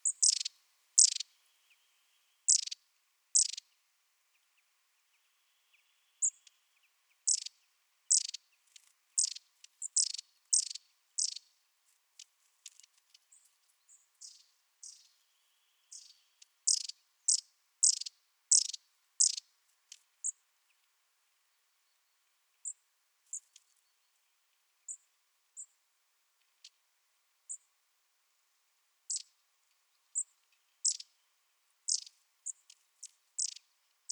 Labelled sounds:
Long-tailed Tit (Aegithalos caudatus)
- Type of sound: alarm call, call, flight call, song
- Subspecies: caudatus
- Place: Włodawa, włodawski, lubelskie, Poland
- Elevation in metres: 170
- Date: 2019-03-19 09:00